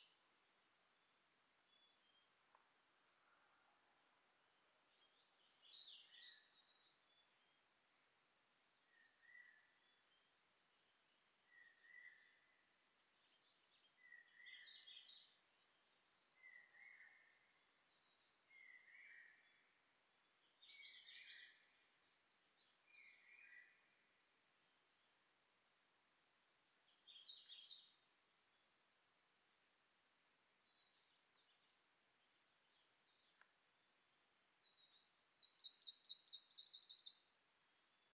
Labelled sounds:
Greenish Warbler (Phylloscopus trochiloides)
- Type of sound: song